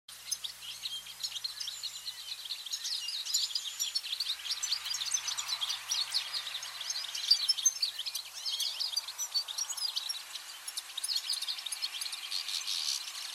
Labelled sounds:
European Goldfinch (Carduelis carduelis)
- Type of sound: call, subsong
- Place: refugio de la serpiente, estepa, Sevilla, Andalucía, Spain
- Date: 2015-12-21